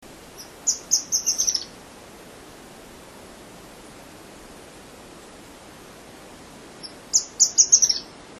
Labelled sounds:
Streak-capped Spinetail (Cranioleuca hellmayri)
- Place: RNA El Dorado, Sierra de Santa Marta, Magdalena, Colombia
- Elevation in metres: 2550
- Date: 2006-09-03 10:18